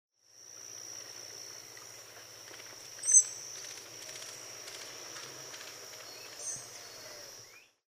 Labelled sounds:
Campina Thrush (Turdus arthuri)
- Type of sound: call
- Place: Flor de Inirida, Guainía, Colombia
- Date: 2021-11-22 05:45